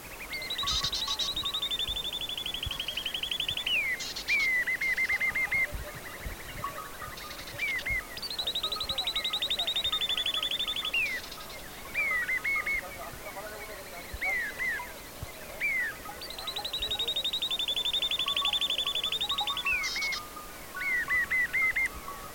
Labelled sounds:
Common Babbler (Argya caudata)
- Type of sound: song
- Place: Luna, Kutch, Gujarat, India
- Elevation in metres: 0
- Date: 2012-02-20 08:00
- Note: Single birds singing from tops of bushes, on grassy plains with some acacia bushes